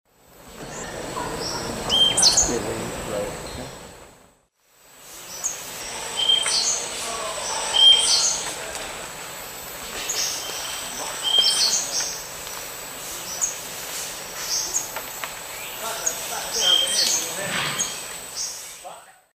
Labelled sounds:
White-vented Euphonia (Euphonia minuta)
- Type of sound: call
- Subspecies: minuta
- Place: Loreto: between Iquitos and mouth of Río Napo, Peru
- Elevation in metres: 100